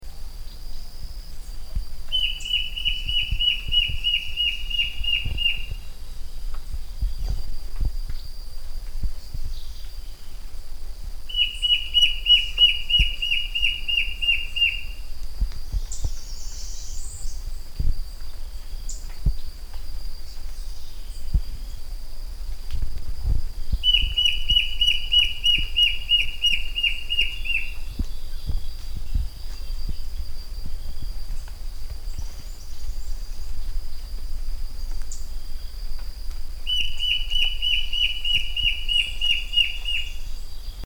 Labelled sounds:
Zeledon's Antbird (Percnostola zeledoni)
- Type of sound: song
- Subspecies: berlepschi
- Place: Mindo, Pichincha, Ecuador
- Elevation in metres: 1350
- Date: 2005-05-30 7:30